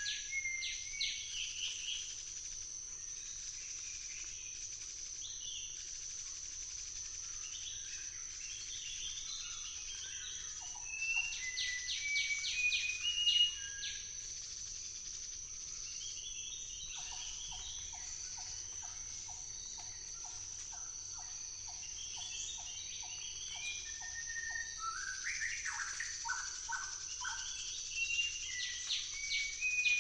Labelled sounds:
Sooty-capped Babbler (Malacopteron affine)
- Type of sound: song